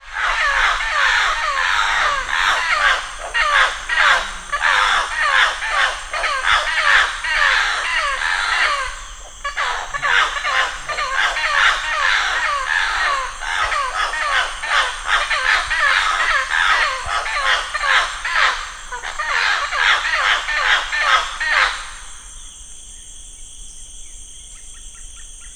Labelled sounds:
Red-throated Caracara (Ibycter americanus)
- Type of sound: song
- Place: Ramal Pau de Rosa, Manaus, Amazonas, Brazil
- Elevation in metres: 90
- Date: 2019-03-23 14:00
- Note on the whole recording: Two birds dueting